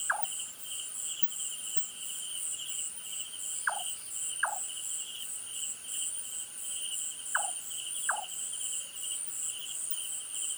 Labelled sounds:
Large-tailed Nightjar (Caprimulgus macrurus)
- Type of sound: song